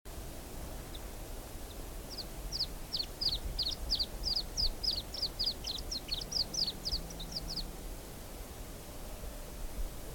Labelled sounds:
Glossy Flowerpiercer (Diglossa lafresnayii)